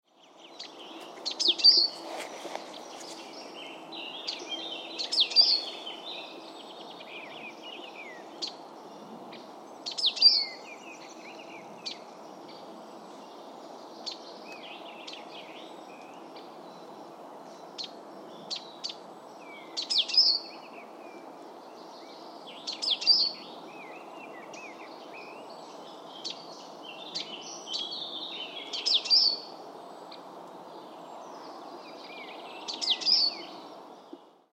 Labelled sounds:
Common Waxbill (Estrilda astrild)
- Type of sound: song
- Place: Rozos, San Tirso de Cando, Outes, A Coruña, Galicia, Spain
- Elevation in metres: 30
- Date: 2022-04-23 11:30